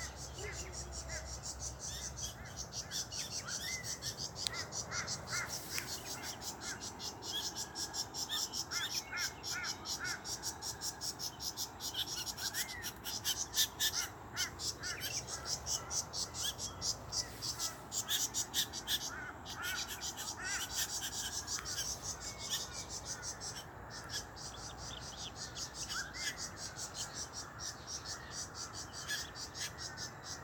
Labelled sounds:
White-browed Scrubwren (Sericornis frontalis)
- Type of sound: alarm call